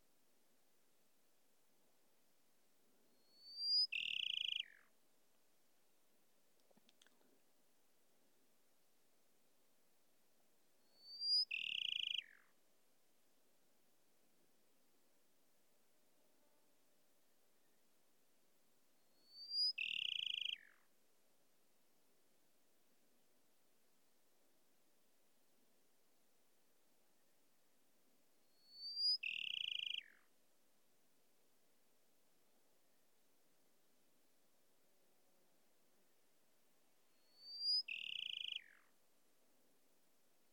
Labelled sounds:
African Rock Pipit (Anthus crenatus)
- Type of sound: song